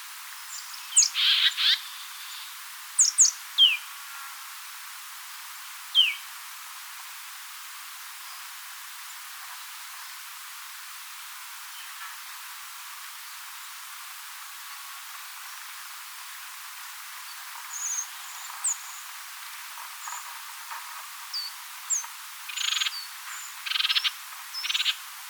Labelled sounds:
Coal Tit (Periparus ater)
- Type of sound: call